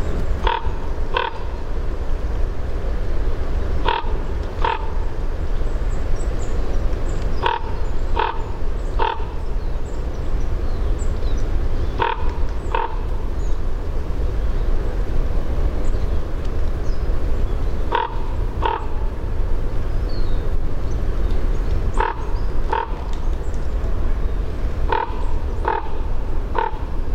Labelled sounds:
Northern Raven (Corvus corax)
- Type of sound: call